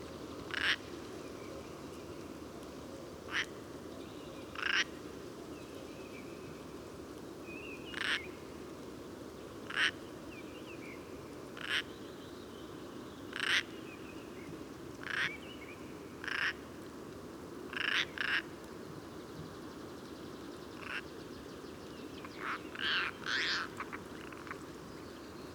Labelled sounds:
European Roller (Coracias garrulus)
- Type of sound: call
- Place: Garkalnes pagasts, Latvia
- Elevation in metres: 20
- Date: 2008-05-16 11:53